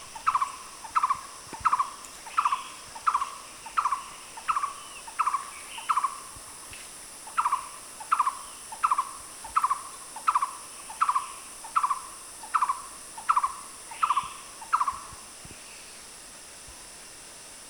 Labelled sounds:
Blue-throated Barbet (Psilopogon asiaticus)
- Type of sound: song
- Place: Kaeng Krachan National Park, Panoenthung Campsite, Km 30, Phetchaburi, Thailand
- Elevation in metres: 950
- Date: 2014-03-13 11:00
- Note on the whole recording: One in tall tree at km 29.5 just below summit